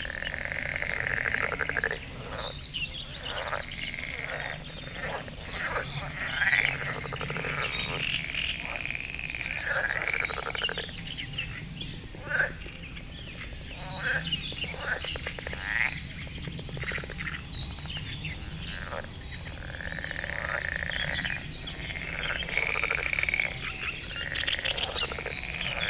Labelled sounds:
Marsh Frog (Pelophylax ridibundus)
- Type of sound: advertisement call